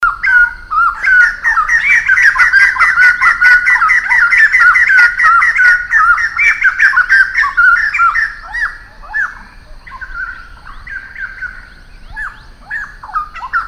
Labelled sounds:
White-crested Laughingthrush (Garrulax leucolophus)
- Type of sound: song
- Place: Tambon Nam Nao, Amphoe Nam Nao, Chang Wat Phetchabun, Thailand
- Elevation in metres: 850
- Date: 2017-08-30 09:00